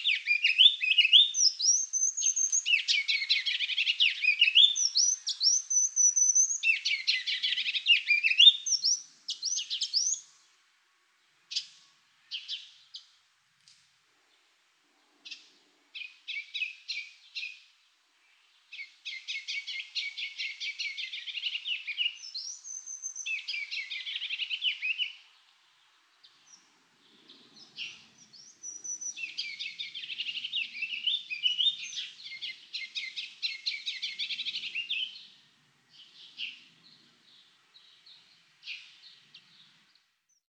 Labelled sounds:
Ruby-crowned Kinglet (Corthylio calendula)
- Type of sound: song